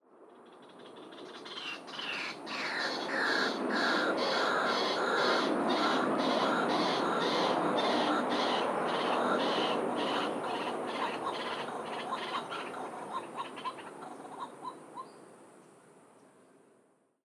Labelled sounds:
White-breasted Waterhen (Amaurornis phoenicurus)
- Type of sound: duet
- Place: Kota Kinabalu District (near Kota Kinabalu), Bahagian Pantai Barat, Sabah, Malaysia
- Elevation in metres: 0
- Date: 2023-02-06 12:00
- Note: bamboo bush and water (airplane in the background)